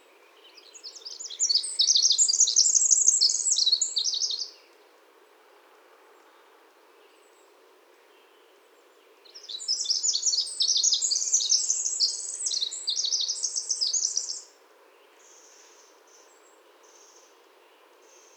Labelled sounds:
Pacific Wren (Troglodytes pacificus)
- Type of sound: song